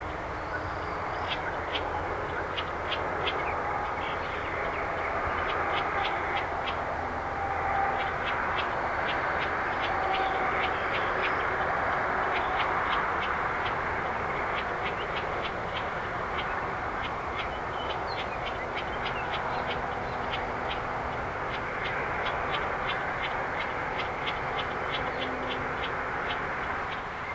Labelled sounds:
House Wren (Troglodytes aedon)
- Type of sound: alarm call
- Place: Jiménez, Lara, Venezuela
- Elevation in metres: 700
- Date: 2011-03-18 08:00